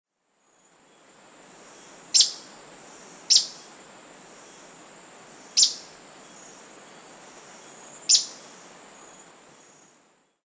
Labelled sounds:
Dusky Leaftosser (Sclerurus obscurior)
- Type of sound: call
- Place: Esmeraldas: Corriente Grande, Salto del Bravo, Río Bravo, Ecuador
- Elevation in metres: 110
- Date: 1999-11-13